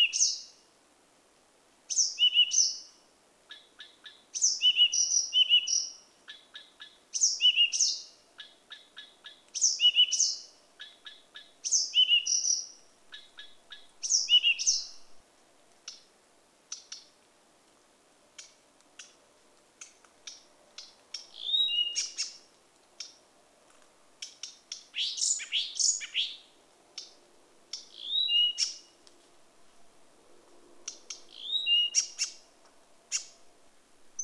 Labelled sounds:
Blyth's Reed Warbler (Acrocephalus dumetorum)